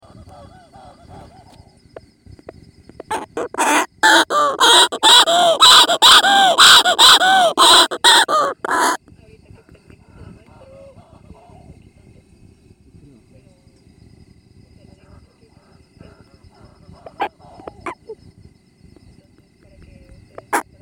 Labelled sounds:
Townsend's Shearwater (Puffinus auricularis)
- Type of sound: call
- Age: adult
- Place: Isla Socorro -- Volcán Everman, Mexico
- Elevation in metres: 950
- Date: 2022-02-08 22:00
- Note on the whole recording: Calls in the borrow